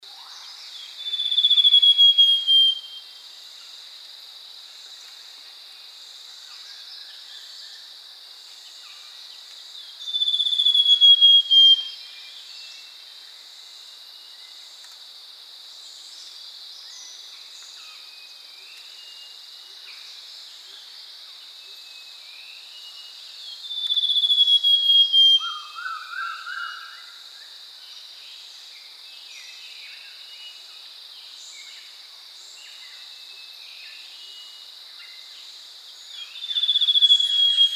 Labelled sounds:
Chestnut-bellied Fantail (Rhipidura hyperythra)
- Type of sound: song
- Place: Tanah Rubu, Manokwari Regency, West Papua, Indonesia
- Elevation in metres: 1700
- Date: 2018-11-29 06:53